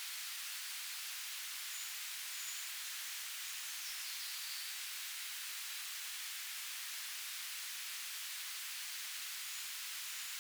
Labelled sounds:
Eurasian Wren (Troglodytes troglodytes)